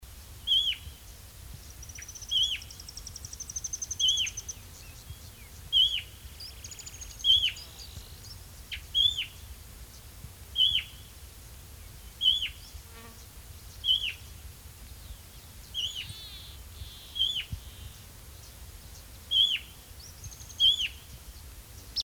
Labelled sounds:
Chiguanco Thrush (Turdus chiguanco)
- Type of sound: call
- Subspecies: anthracinus
- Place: Salta: Finca El Candado, Argentina
- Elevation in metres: 2860
- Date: 2015-01-22 07:45
- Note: A male. Bushy canyon in open grassland